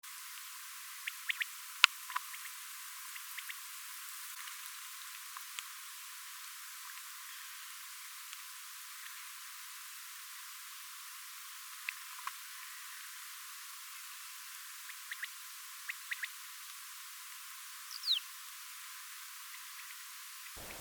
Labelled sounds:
Common Quail (Coturnix coturnix)
- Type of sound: song
- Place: Novoye Bakhtiarovo, Batyrevskiy rayon, Chuvash Republic, Russian Federation
- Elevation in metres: 140
- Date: 2014-07-20 04:30